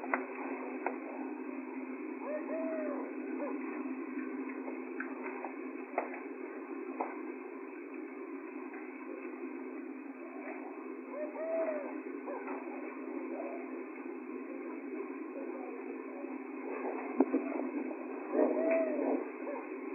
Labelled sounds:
Eurasian Collared Dove (Streptopelia decaocto)